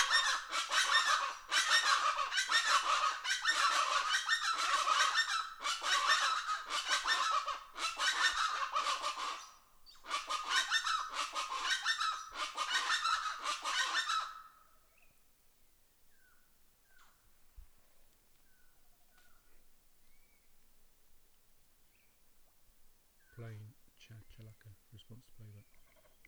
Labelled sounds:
Plain Chachalaca (Ortalis vetula)
- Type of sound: call, song
- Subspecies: vetula
- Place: Cañon del Sumidero, Chiapas, Mexico
- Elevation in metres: 1200
- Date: 2015-03-21 10:19